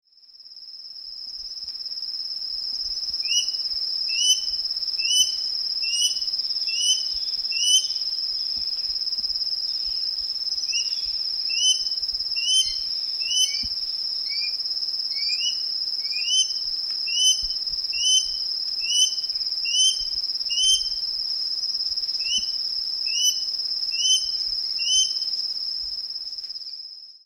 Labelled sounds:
Rufous-thighed Hawk (Accipiter erythronemius)
- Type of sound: call?
- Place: Campo Belo do Sul - Santa Catarina State, Brazil
- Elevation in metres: 1017
- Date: 2012-02-02 08:49
- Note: After playback of Accipiter bicolor. Probably two young individuals. Admin Note: Moved from A. striatus to A. ventralis per forum #5903 and subsequently to A.erythronemius